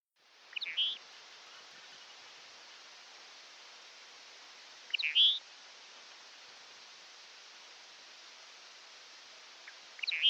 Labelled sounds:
Rudd's Lark (Heteromirafra ruddi)
- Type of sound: song
- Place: Memel district, Free State, South Africa
- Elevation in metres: 2000
- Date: 1994-11-01 08:30